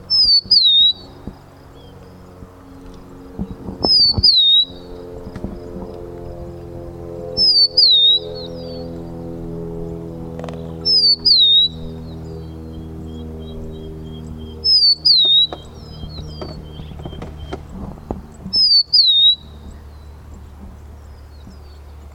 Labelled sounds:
Rufous-naped Lark (Mirafra africana)
- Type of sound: call